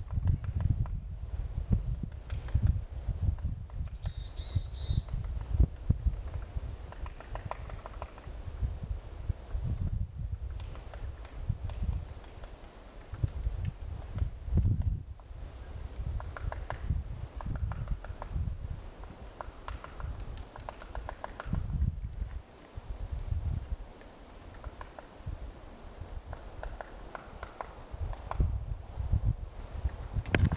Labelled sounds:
Hairy Woodpecker (Leuconotopicus villosus)
- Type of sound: drumming
- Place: Mount Lemmon, Pima County, Arizona, United States
- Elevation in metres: 2300
- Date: 2017-10-05 14:00
- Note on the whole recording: The sounds of the bird foraging on a large diameter Ponderosa Pine tree that is fallen on the ground